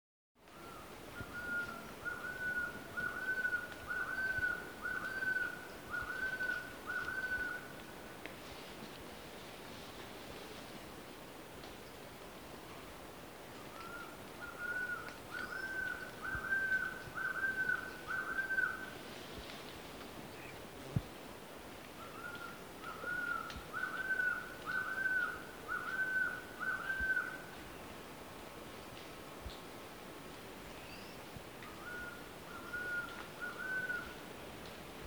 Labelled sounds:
Golden-headed Quetzal (Pharomachrus auriceps)
- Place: Bosques de Kiuñalla, Huanipaca, Apurimac, Peru
- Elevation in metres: 3000
- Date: 2022-03-05 12:30